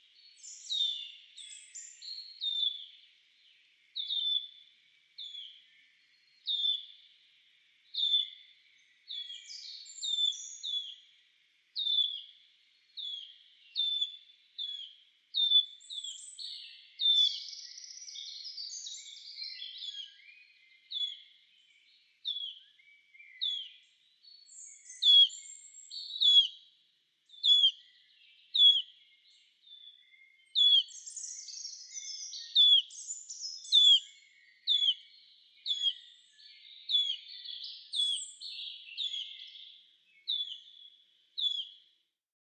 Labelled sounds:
Wood Warbler (Phylloscopus sibilatrix)
- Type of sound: call